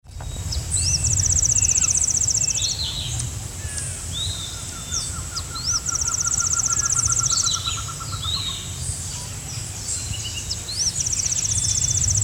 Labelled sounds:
Grey-mantled Wren (Odontorchilus branickii)
- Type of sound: song
- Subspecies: minor
- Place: Esmeraldas: 23 road km NNW Alto Tambo, 2 km N main road, Ecuador
- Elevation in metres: 250
- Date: 2002-02-15